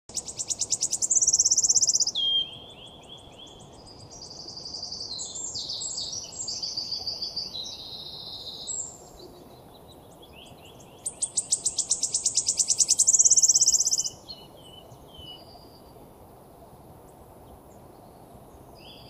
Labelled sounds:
Wood Warbler (Phylloscopus sibilatrix)
- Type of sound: song
- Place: Dahme-Spreewald (near Heidesee), Brandenburg, Germany
- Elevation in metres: 60
- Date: 2016-04-28 06:55